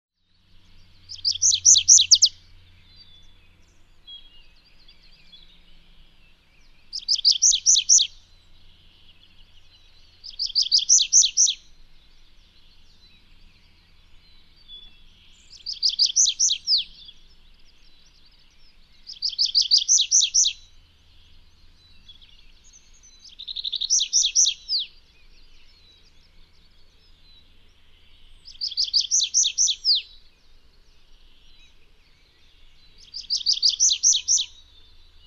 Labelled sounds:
Tree Pipit (Anthus trivialis)
- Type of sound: song
- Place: Hoge Venen, Liége, Belgium
- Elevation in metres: 500
- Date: 2021-04-20 07:30